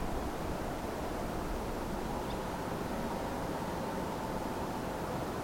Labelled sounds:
Spotted Crake (Porzana porzana)
- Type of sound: nocturnal flight call
- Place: Mouroux, Seine-et-Marne, Île-de-France, France
- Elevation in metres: 140
- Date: 2023-03-22 02:30